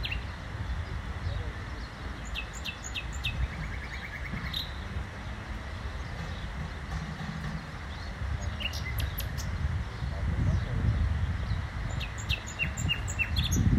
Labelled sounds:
Common Nightingale (Luscinia megarhynchos)
- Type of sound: song